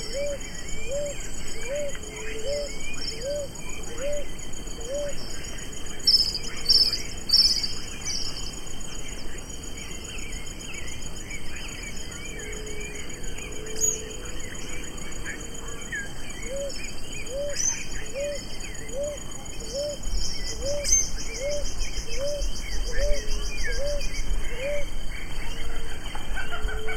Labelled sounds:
Ruddy Ground Dove (Columbina talpacoti)
- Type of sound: song